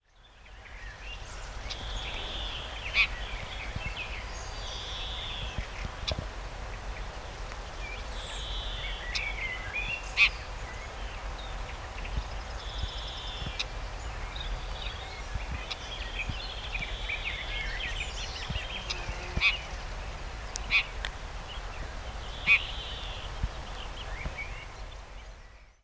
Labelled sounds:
Red-backed Shrike (Lanius collurio)
- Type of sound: song
- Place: Fågelmärkningen Gävle, Gävleborgs län, Sweden
- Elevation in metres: 0
- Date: 2022-06-30 10:00